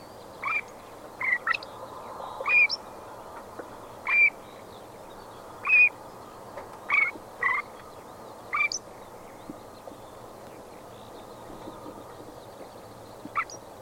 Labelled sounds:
Great Grey Shrike (Lanius excubitor)
- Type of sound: song